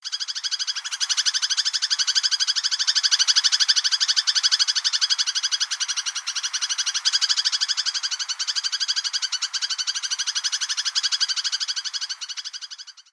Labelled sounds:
Grey Sunbird (Cyanomitra veroxii)
- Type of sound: alarm call
- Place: Port Alfred, Eastern Cape, South Africa
- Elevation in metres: 0
- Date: 2016-07-12 09:43